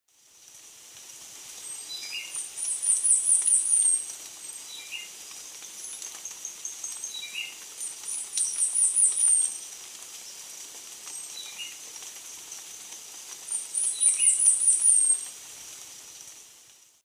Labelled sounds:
Chestnut-capped Brushfinch (Arremon brunneinucha)
- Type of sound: song
- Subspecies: frontalis
- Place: Esmeraldas: El Cristal Alto, Río Pachamama valley, Ecuador
- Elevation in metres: 1250